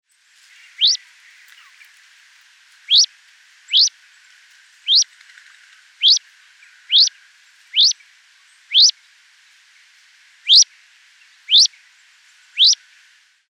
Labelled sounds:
Mandarin Duck (Aix galericulata)
- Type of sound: call
- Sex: male
- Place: Warszawa, Warszawa, mazowieckie, Poland
- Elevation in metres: 80
- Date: 2017-10-15 12:00